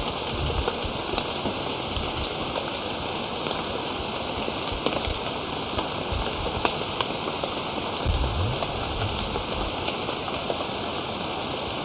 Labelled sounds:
Andean Laniisoma (Laniisoma buckleyi)
- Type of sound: song